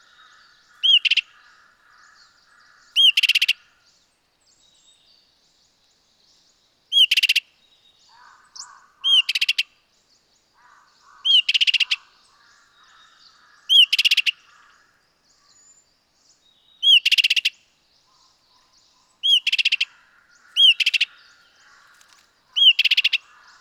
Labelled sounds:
Rusty-tailed Flycatcher (Ficedula ruficauda)